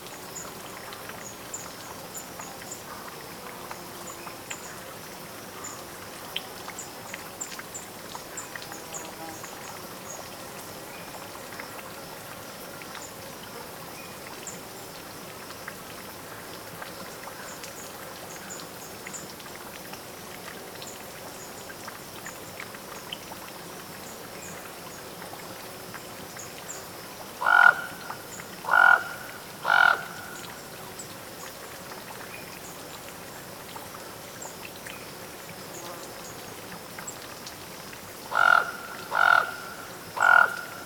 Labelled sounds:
White-necked Raven (Corvus albicollis)
- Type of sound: call